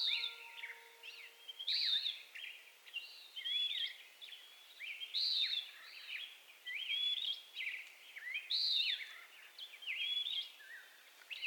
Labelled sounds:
Western Wood Pewee (Contopus sordidulus)
- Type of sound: dawn song